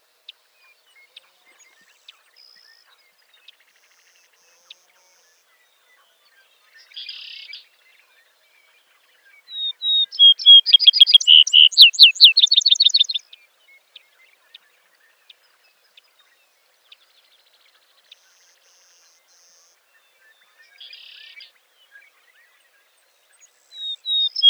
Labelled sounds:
Vesper Sparrow (Pooecetes gramineus)
- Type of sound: song